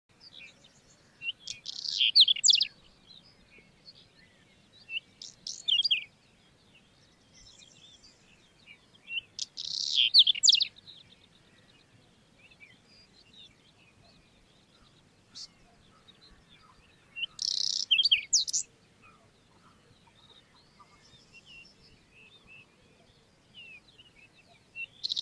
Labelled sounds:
Whinchat (Saxicola rubetra)
- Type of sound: song
- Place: Dahme-Spreewald (near Heidesee), Brandenburg, Germany
- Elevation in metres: 40
- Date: 2018-05-13 05:51